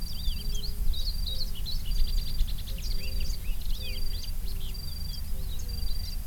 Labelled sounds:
Plumbeous Seedeater (Sporophila plumbea)
- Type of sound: song
- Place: Parque Nacional Serra da Canastra, São Roque de Minas, MG, Brazil
- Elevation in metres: 1100
- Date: 2017-02-24 05:00